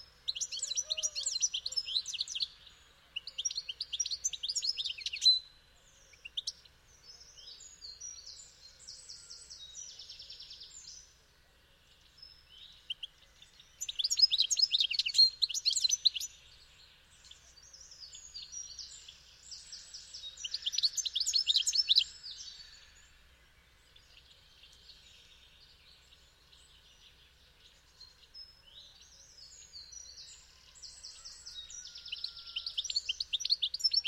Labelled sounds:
European Goldfinch (Carduelis carduelis)
- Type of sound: call